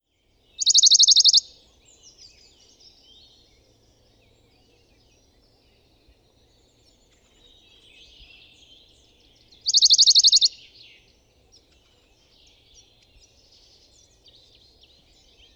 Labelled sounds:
Western Bonelli's Warbler (Phylloscopus bonelli)
- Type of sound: song
- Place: Causses du Quercy Natural Regional Park (near Caniac-du-Causse), Lot, Occitanie, France
- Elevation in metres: 400
- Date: 2021-04-18 09:50
- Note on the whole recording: Same bird as XC64062. HIgh-pass filtered (1000Hz, 6dB). fr2-le + pro mini parabolic